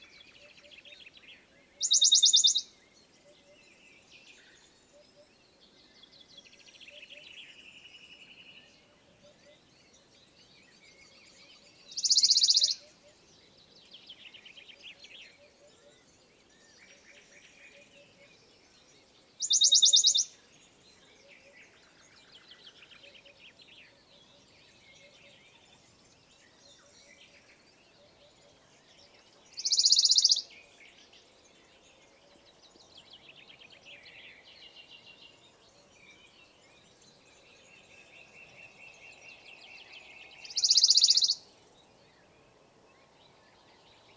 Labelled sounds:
Western Bonelli's Warbler (Phylloscopus bonelli)
- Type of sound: song